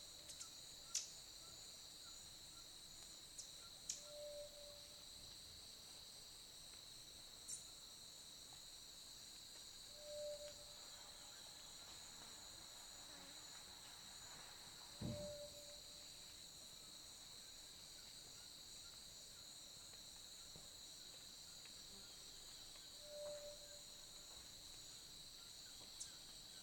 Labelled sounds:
Green Honeycreeper (Chlorophanes spiza)